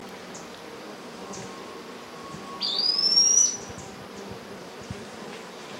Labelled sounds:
Olive Manakin (Xenopipo uniformis)
- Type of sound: song
- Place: Upper escalera, Bolivar 1000 -, Venezuela
- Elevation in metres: 1400
- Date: 2002-07-27 08:00